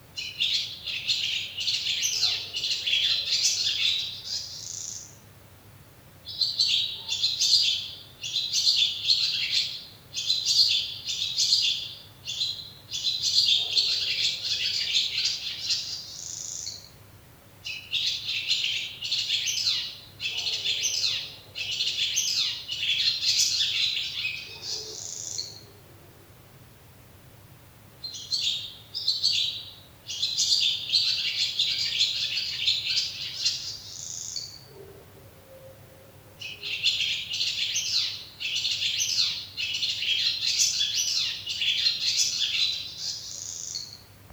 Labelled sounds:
Barn Swallow (Hirundo rustica)
- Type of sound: song